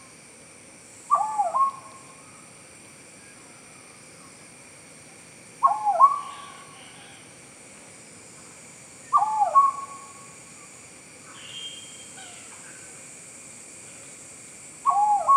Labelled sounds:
New Guinea Friarbird (Philemon novaeguineae)
- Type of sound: song